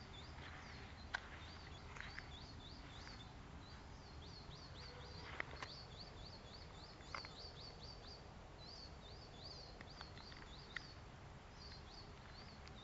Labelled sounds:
Eurasian Siskin (Spinus spinus)